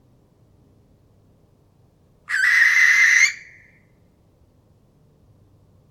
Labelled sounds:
Western Barn Owl (Tyto alba)
- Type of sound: flight call, nocturnal flight call
- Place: Arrondissement de Caen (near Feuguerolles-Bully), Calvados, Normandie, France
- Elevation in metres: 60
- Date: 2022-05-20 01:37